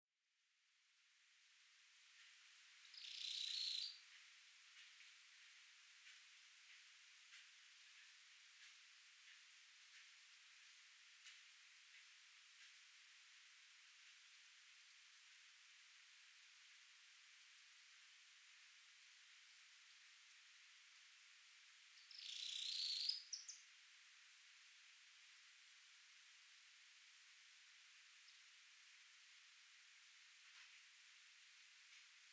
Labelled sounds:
Cream-winged Cinclodes (Cinclodes albiventris)
- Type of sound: call
- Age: adult
- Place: Putre, Chile
- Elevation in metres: 3500
- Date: 2023-10-23 05:30
- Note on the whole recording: ZOOM0001 - Churrete de alas crema 1.WAV